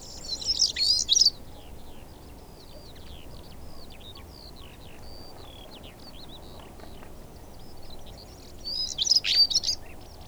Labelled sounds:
European Stonechat (Saxicola rubicola)
- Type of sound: song